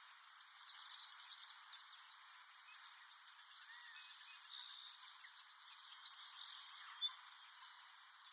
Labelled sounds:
Orange-crowned Warbler (Leiothlypis celata)
- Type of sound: song
- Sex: male
- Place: Laguna Division Conservation Area, Yuma County, Arizona, United States
- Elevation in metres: 50
- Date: 2020-04-16 07:00